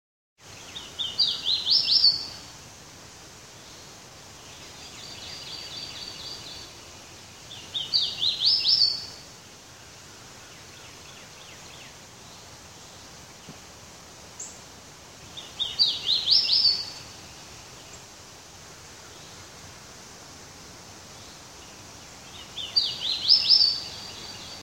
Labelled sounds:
Hooded Warbler (Setophaga citrina)
- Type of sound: song
- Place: Auburn, Lee County, Alabama, United States
- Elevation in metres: 180
- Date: 2014-04-20 07:00